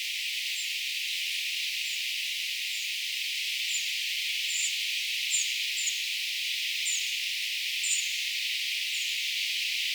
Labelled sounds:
Hawfinch (Coccothraustes coccothraustes)
- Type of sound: call
- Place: Baikal Ringing Station, Tankhoy, Irkutsk, Russian Federation
- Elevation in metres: 440
- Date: 2018-06-06 09:37